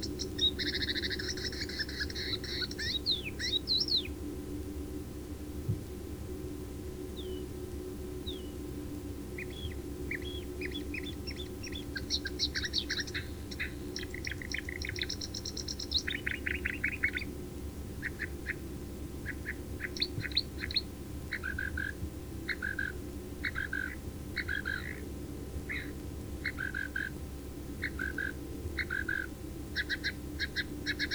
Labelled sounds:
Marsh Warbler (Acrocephalus palustris)